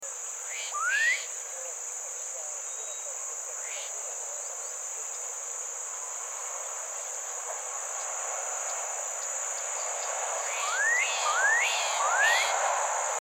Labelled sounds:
Black-capped Donacobius (Donacobius atricapilla)
- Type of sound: song
- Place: Tarapoto, San Martin, Peru
- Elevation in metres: 340
- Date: 2013-09-19 09:17
- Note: Two birds perched in top 'reed'bed. Nasty plane background! High-pass <400 Hz